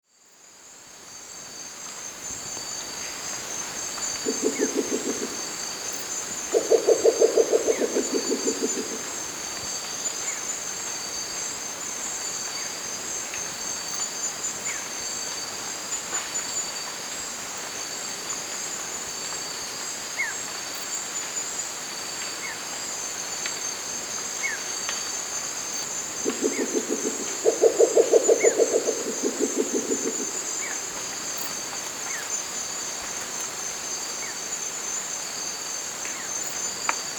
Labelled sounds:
Spectacled Owl (Pulsatrix perspicillata)
- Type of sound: duet, song
- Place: Canopy Walkway, Iwokrama Reserve, Guyana
- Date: 2010-11-17